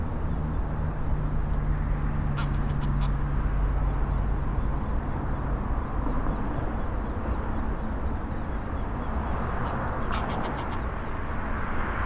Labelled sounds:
Greylag Goose (Anser anser)
- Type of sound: nocturnal flight call
- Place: Fléron, Liège, Wallonie, Belgium
- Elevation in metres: 200
- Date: 2022-10-19 23:03